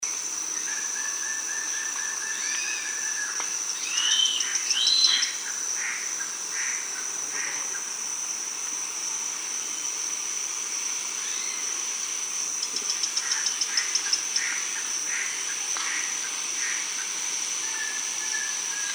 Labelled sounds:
Zimmer's Flatbill (Tolmomyias assimilis)
- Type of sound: Song
- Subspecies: assimilis
- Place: Brazil Reserva Extrativista Alto Juruá. Pedra Pintada, Brazil
- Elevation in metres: 230
- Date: 1999-09-17 12:45